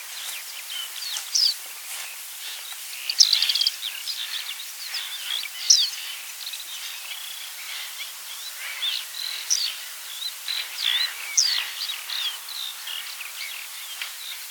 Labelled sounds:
Corn Bunting (Emberiza calandra)
- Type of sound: alarm call
- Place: Lansargues, Hérault, Occitanie, France
- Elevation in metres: 0
- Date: 2017-04-08 12:00
- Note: Alarm call from a perch